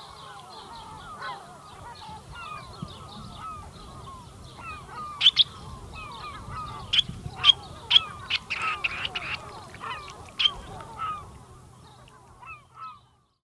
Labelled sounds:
Purple Sandpiper (Calidris maritima)
- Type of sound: call